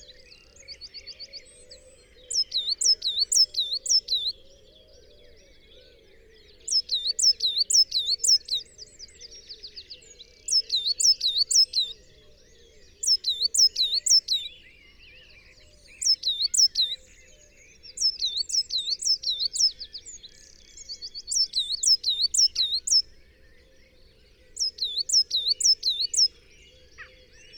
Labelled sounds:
Coal Tit (Periparus ater)
- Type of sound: song